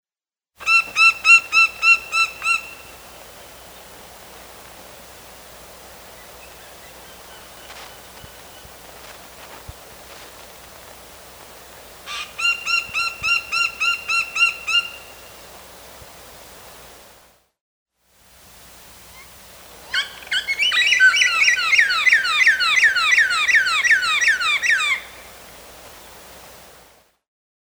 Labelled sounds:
Belford's Melidectes (Melidectes belfordi)
- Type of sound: call
- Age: adult
- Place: Tari Gap, above 'Ambua Lodge', Southern Highlands, Papua New Guinea
- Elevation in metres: 2700
- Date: 1993-10-03 07:05